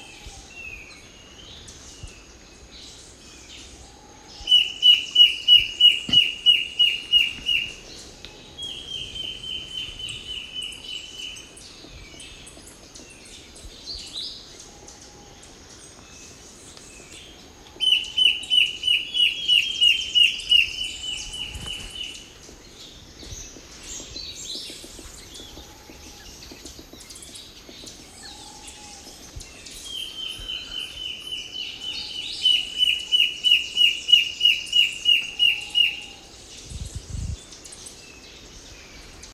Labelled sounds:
Zeledon's Antbird (Percnostola zeledoni)